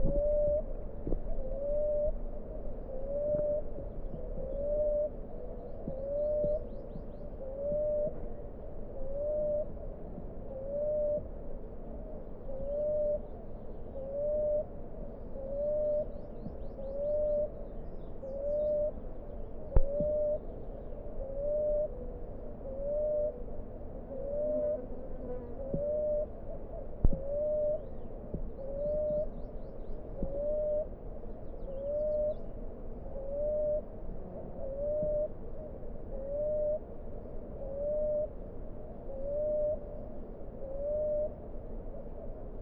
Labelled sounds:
Common Ground Dove (Columbina passerina)
- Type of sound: song
- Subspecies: pallescens
- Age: adult
- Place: Topolobampo, Ahome, Sinaloa, Mexico
- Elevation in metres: 40
- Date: 2020-07-02 07:00